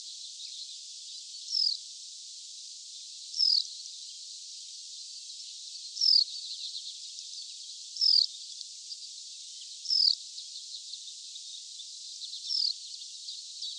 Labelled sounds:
Corn Bunting (Emberiza calandra)
- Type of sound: call
- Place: Albussac, Corrèze, Nouvelle-Aquitaine, France
- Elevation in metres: 500
- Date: 2023-03-13 7:30